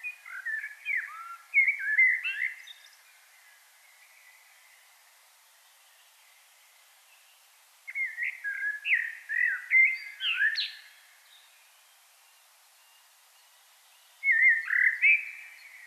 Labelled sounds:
Common Blackbird (Turdus merula)
- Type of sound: song